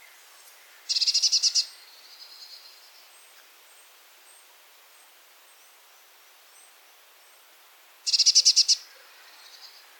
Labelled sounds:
Eurasian Blue Tit (Cyanistes caeruleus)
- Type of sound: call
- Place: Retie, Antwerpen, Vlaanderen, Belgium
- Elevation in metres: 30
- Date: 2018-01-29 10:50